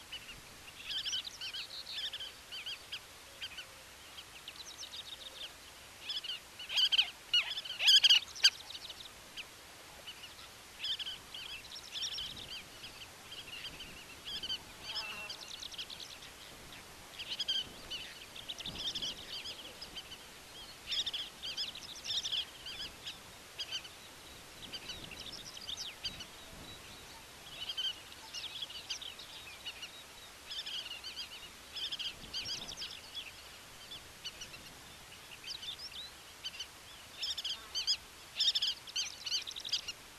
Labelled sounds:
Collared Pratincole (Glareola pratincola)